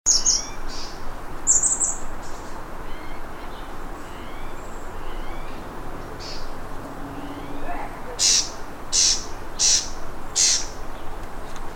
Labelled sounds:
Bewick's Wren (Thryomanes bewickii)
- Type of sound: call
- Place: Swan Lake, Victoria, Vancouver Island, BC, Canada
- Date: 2012-08-26 08:42